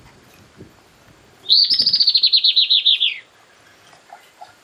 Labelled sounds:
Yellow-crowned Elaenia (Myiopagis flavivertex)
- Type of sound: song
- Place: Iranduba, Amazonas, Brazil
- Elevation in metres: 40
- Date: 2019-08-04 11:47